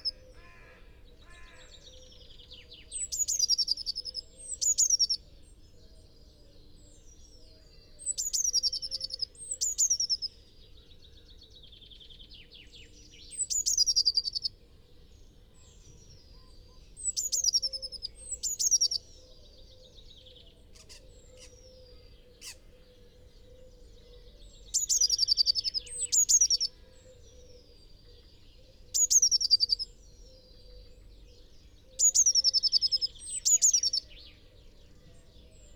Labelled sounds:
Eurasian Blue Tit (Cyanistes caeruleus)